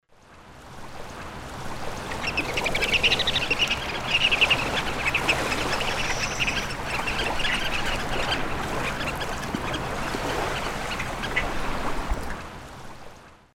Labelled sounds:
Ruddy Turnstone (Arenaria interpres)
- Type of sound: flight call, flight calls
- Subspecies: morinella
- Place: El Oro: Isla Jambelí, Ecuador
- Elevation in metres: 0